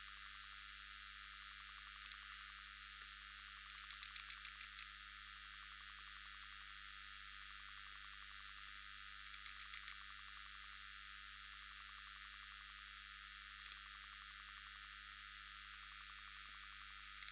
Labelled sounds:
Dodecanese Bright Bush-cricket (Poecilimon deplanatus)
- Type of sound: calling song